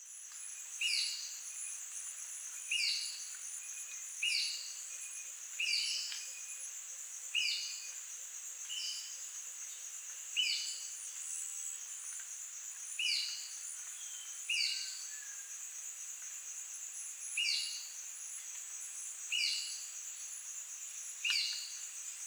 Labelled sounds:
Naked-faced Barbet (Gymnobucco calvus)
- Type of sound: call
- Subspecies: calvus
- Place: Parc National de la Forêt du Banco, Abidjan, Ivory Coast
- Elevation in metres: 30
- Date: 2017-04-08 10:00
- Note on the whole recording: At least two birds calling quite high up in canopy